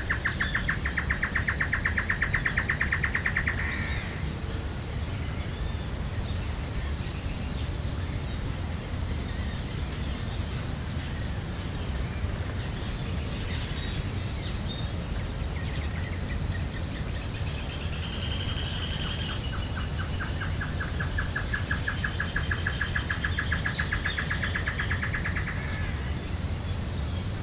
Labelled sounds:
Great Antshrike (Taraba major)
- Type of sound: song